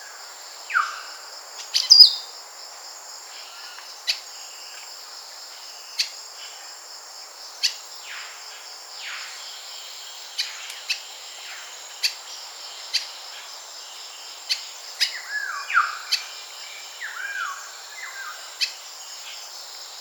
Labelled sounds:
Pacific Swallow (Hirundo tahitica)